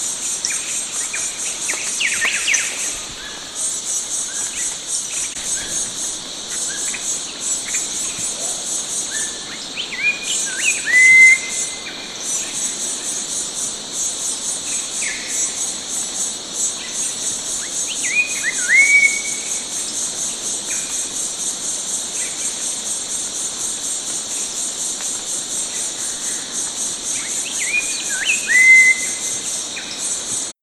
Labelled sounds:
Tanzanian Illadopsis (Illadopsis distans)